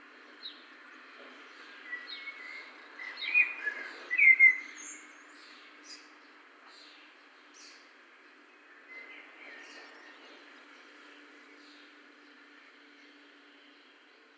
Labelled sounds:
Common Blackbird (Turdus merula)